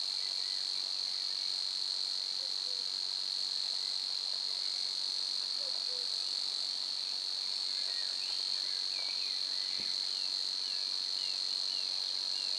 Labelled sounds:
Savi's Warbler (Locustella luscinioides)